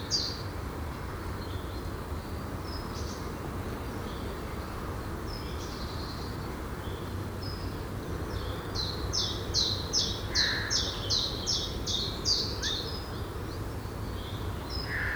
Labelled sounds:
Lady Amherst's Pheasant (Chrysolophus amherstiae)
- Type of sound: call